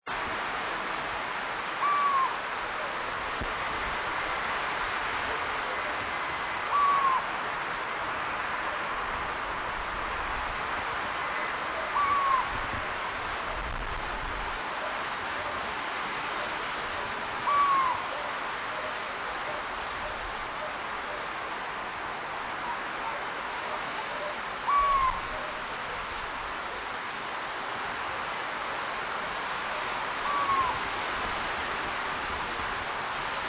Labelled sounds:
Little Owl (Athene noctua)
- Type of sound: song
- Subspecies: glaux
- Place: Bizerte, Bizerte North, Bizerte, Tunisia
- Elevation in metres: 10
- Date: 2022-04-01 20:15
- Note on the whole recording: Very windy conditions, and recording filtered to remove low noise